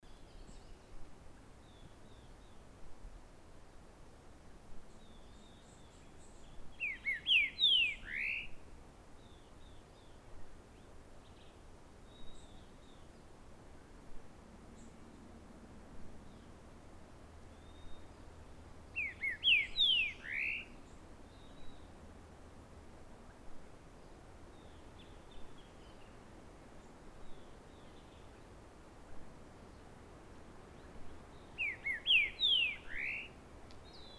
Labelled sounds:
Green-winged Saltator (Saltator similis)
- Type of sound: song
- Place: Estancia San Simon (ruta 174), Santo Tome, Corrientes, Argentina
- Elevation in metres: 50
- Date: 2011-09-07
- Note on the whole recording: Continuacion 3